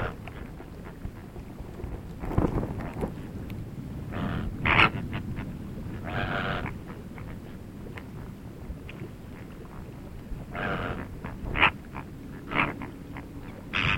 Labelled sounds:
Greater Flamingo (Phoenicopterus roseus)
- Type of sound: call